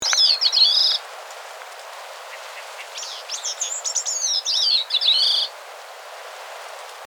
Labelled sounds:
Bicknell's Thrush (Catharus bicknelli)
- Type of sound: song
- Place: Jefferson Notch, Coos Co., New Hampshire, United States
- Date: 2008-06-24 19:00
- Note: part of the first song cut off